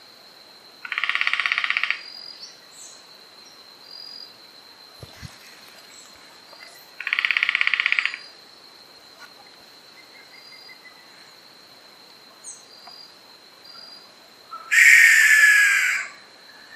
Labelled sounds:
Golden-green Woodpecker (Piculus chrysochloros)
- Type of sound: call, drumming
- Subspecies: paraensis
- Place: Porto Franco, Maranhão Ecopousada Brasil, Brazil
- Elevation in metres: 280
- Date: 2019-07-14 6:41